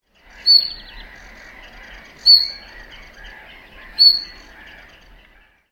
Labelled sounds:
Thrush Nightingale (Luscinia luscinia)
- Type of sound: call
- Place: Siikalahti, Parikkala, South Karelia, Finland
- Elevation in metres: 70
- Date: 2008-05-27 07:00